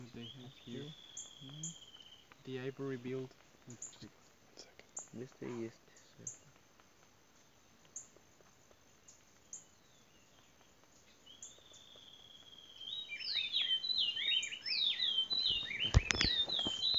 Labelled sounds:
Trilling Gnatwren (Ramphocaenus melanurus)
- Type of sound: song
- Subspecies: rufiventris
- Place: Benito Juárez, Quintana Roo, Mexico
- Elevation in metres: 20
- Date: 2016-02-04 09:27
- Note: Long-billed Gnatwren trill, with Spot-breasted Wren singing over the end